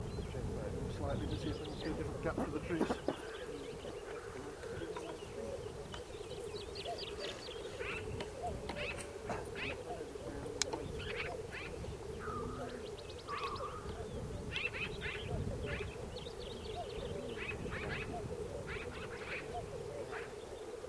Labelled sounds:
Black Grouse (Lyrurus tetrix)
- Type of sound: call
- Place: Erdene, Töv, Mongolia
- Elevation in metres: 1600
- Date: 2017-06-01 08:00